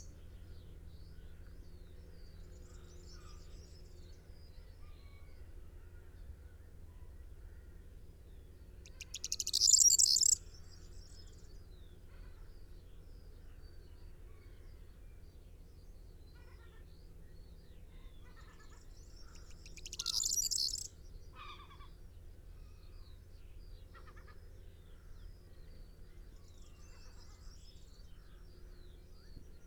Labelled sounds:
Corn Bunting (Emberiza calandra)
- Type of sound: song